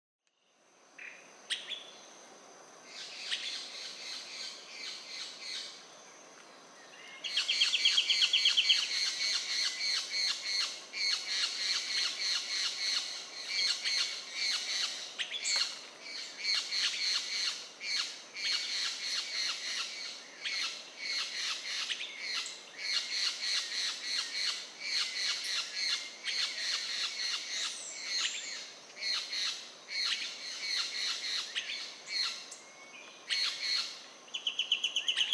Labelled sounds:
Plain Parakeet (Brotogeris tirica)
- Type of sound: call, song
- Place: Intervales State Park. Carmo road, Brazil
- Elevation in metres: 900
- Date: 2013-12-27 09:00